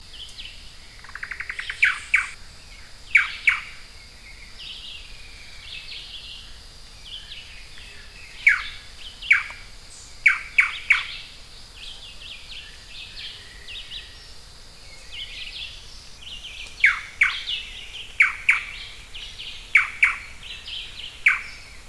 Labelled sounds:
Blue-backed Manakin (Chiroxiphia pareola)
- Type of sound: song
- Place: Crasto forest, Sergipe, Brazil
- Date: 2004-02-03 09:30
- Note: ID certainty 90%. (Archiv. tape 306 side A track 39 seq. B)